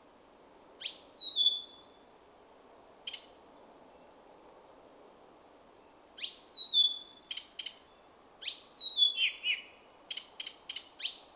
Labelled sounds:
Blyth's Reed Warbler (Acrocephalus dumetorum)